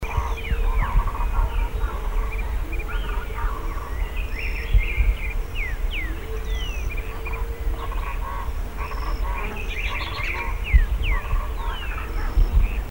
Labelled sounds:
Rufous-vented Chachalaca (Ortalis ruficauda)
- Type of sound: call
- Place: Reserva Los Besotes_Vereda Los Besotes (Cerro Los Besotes), municipio Valledupar, Cesar, Colombia
- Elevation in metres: 470
- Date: 2001-05-23 12:00